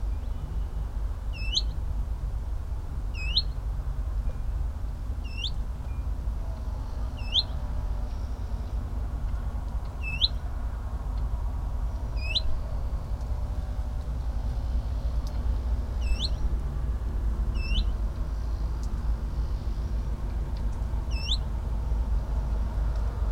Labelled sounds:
Willow Warbler (Phylloscopus trochilus)
- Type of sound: call